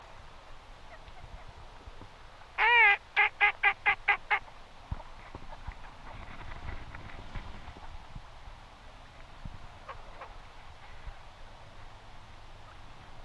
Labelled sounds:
Northern Shoveler (Spatula clypeata)
- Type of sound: call
- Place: Wilcox lake area, AZ, United States
- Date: 2007-02-18 15:00
- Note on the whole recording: ID certainty 100%. (Archiv. tape 500 side A track 367 seq. A)